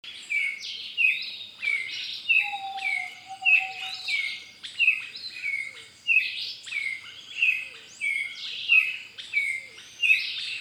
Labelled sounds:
Red-crowned Ant Tanager (Habia rubica)
- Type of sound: song
- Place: Itanhaem. Chacaras Bopiranga, Brazil
- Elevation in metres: 20
- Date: 2001-10-16 06:58
- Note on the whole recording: Restinga forest